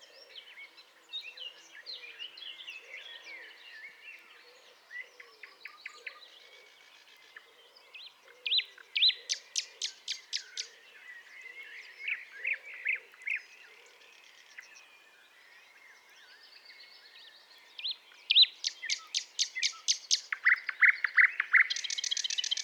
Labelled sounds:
Thrush Nightingale (Luscinia luscinia)
- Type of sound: song